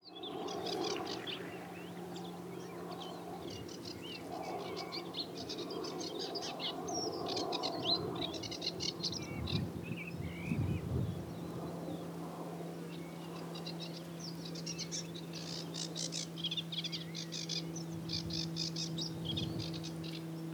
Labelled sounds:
Sedge Warbler (Acrocephalus schoenobaenus)
- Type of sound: song
- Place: Luz de Tavira, Tavira, Faro, Portugal
- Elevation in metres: 0
- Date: 2022-03-10 11:27